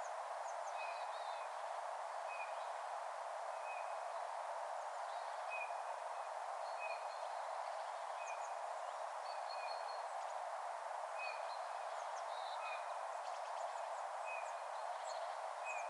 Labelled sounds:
Eurasian Bullfinch (Pyrrhula pyrrhula)